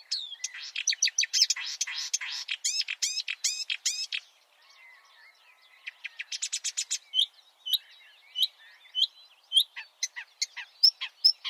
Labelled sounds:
Marsh Warbler (Acrocephalus palustris)
- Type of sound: song